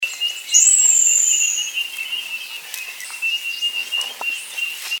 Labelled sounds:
Yellow-bellied Chat-Tyrant (Silvicultrix diadema)
- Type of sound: song
- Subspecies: jesupi
- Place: RNA El Dorado, Sierra de Santa Marta, Magdalena, Colombia
- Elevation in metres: 2550
- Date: 2007-02-09 06:37